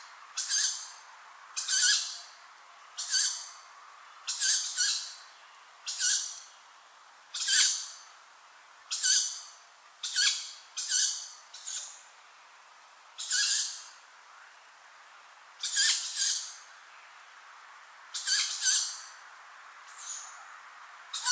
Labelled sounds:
Tawny Owl (Strix aluco)
- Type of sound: begging call, call
- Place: Kreisfreie Stadt Köln (near Köln), Köln, Nordrhein-Westfalen, Germany
- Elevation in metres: 80
- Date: 2022-05-13 21:30